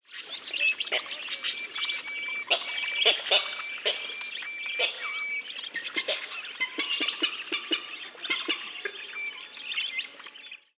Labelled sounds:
Black-tailed Nativehen (Tribonyx ventralis)
- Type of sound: call
- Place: Mount Wood Homestead area, Sturt NP, New South Wales, Australia
- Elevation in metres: 130
- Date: 2020-08-29 07:30